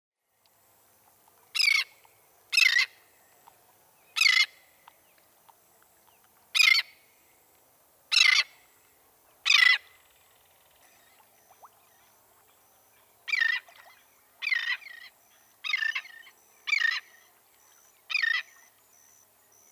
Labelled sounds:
Royal Tern (Thalasseus maximus)
- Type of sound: flight call
- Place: Pine Island Conservation Area, Merritt Island, Florida, United States
- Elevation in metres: 0
- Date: 2015-08-17 07:53
- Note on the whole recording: calls from three different terns flying over lagoon